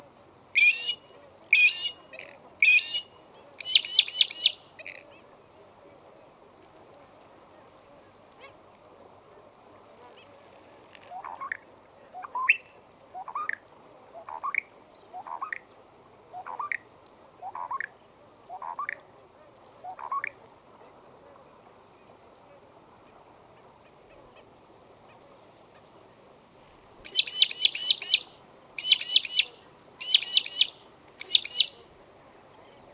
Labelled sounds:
Magpie-lark (Grallina cyanoleuca)
- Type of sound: call
- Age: adult
- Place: Roebuck Plains, Shire of Broome, Western Australia, Australia
- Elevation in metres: 10
- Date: 2023-01-18 09:40
- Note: High pass filter to 400 Hz